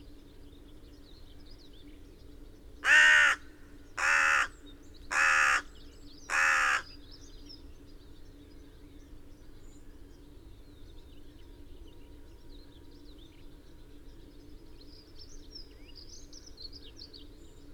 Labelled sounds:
Carrion Crow (Corvus corone)
- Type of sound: call
- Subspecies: corone
- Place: Ryedale District, (near Helperthorpe), North Yorkshire, England, United Kingdom
- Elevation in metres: 80
- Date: 2019-06-05 05:00